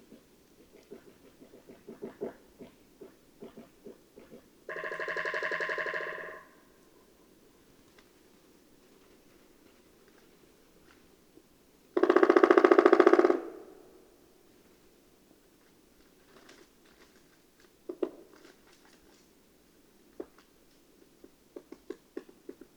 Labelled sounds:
Eurasian Three-toed Woodpecker (Picoides tridactylus)
- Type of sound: drumming